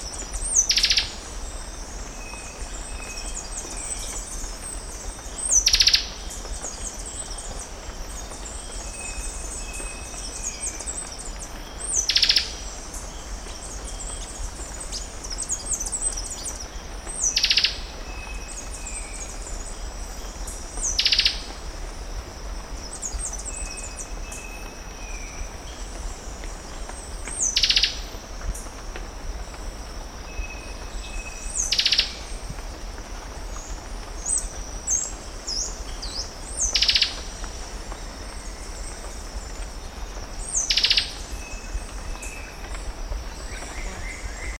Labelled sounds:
Bay Wren (Cantorchilus nigricapillus)
- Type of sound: call